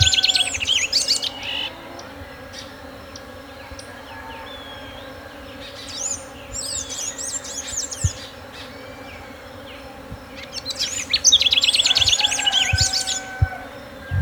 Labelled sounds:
House Wren (Troglodytes aedon)
- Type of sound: song